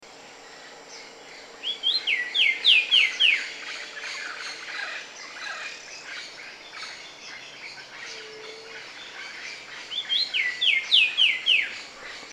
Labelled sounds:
Sumichrast's Wren (Hylorchilus sumichrasti)
- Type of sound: song
- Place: south of Santa María Jacatepec, Oaxaca, Mexico
- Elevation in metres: 80
- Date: 2015-04-01 07:29